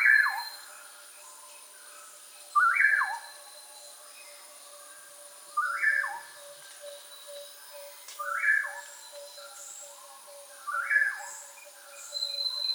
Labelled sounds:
Tawny-bellied Screech Owl (Megascops watsonii)
- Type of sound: song